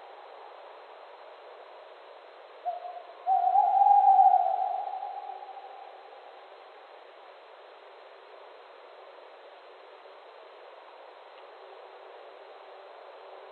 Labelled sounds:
Tawny Owl (Strix aluco)
- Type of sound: song